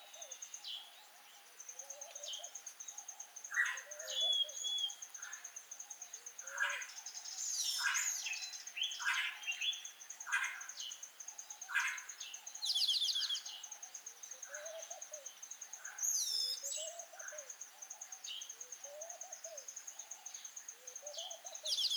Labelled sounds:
Northern Black Flycatcher (Melaenornis edolioides)
- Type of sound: song